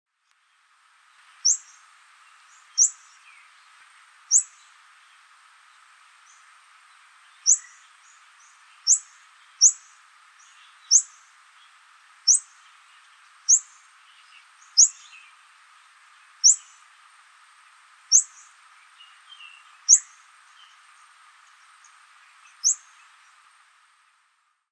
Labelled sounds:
Scarlet-backed Flowerpecker (Dicaeum cruentatum)
- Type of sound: call
- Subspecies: cruentatum
- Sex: male
- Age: adult
- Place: Sekinchan, Selangor, Malaysia
- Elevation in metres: 10
- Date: 2019-09-28 12:00